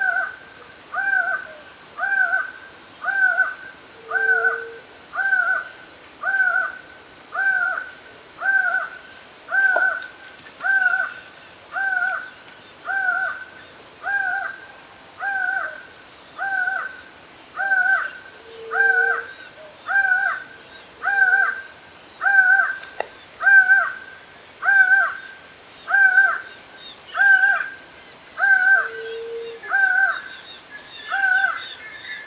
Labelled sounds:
Laughing Falcon (Herpetotheres cachinnans)